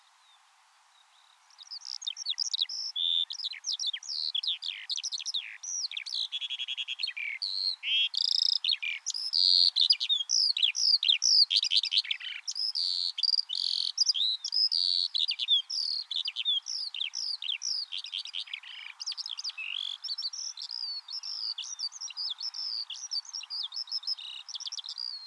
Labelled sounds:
Eurasian Skylark (Alauda arvensis)
- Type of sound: song
- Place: Réserve du GONm (near Saint-Sylvain), Calvados, Normandy, France
- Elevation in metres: 60
- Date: 2024-04-12 19:25